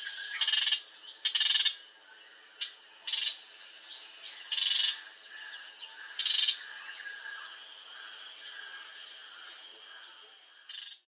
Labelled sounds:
Oriental Reed Warbler (Acrocephalus orientalis)
- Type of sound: call